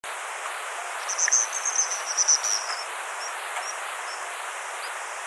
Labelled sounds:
Andean Swift (Aeronautes andecolus)
- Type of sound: flight call
- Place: Chuquisaca: rocky canyon between Tarabuco and Zudañez, Bolivia
- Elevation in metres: 2730
- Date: 1997-10-26 15:00
- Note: A single bird. Ref: NK CLXVIIIB 98